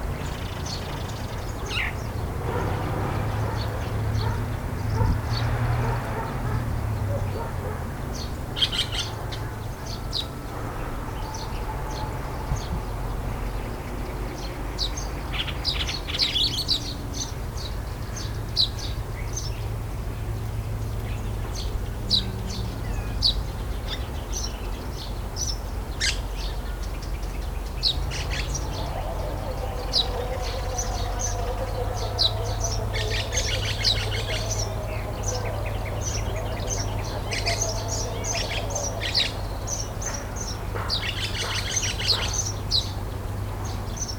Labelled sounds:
Daurian Starling (Agropsar sturninus)